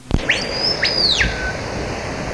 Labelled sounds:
Screaming Piha (Lipaugus vociferans)
- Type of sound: song
- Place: La Selva Lodge, Sucumbios/Napo, Ecuador
- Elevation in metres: 230
- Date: 1991-02-11